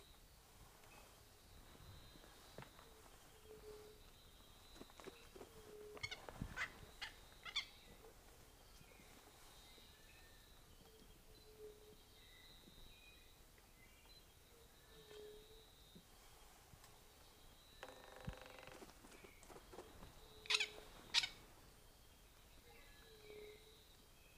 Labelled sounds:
Pale-crested Woodpecker (Celeus lugubris)